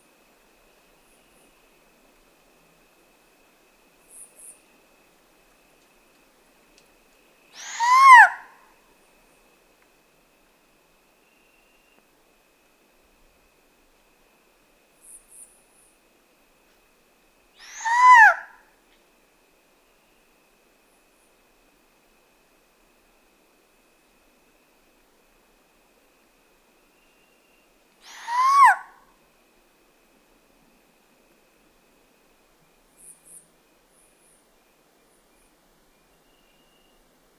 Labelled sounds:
Black-banded Owl (Strix huhula)
- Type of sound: call